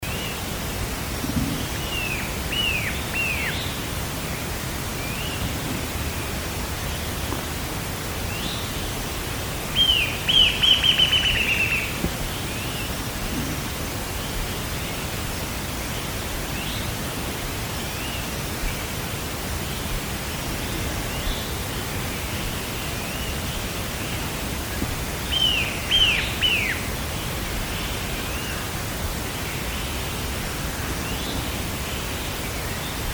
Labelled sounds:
Narrow-billed Woodcreeper (Lepidocolaptes angustirostris)
- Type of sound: song
- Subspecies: certhiolus
- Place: Salta: Quebrada de la Horqueta 3, Argentina
- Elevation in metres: 1100
- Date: 2022-12-18 05:55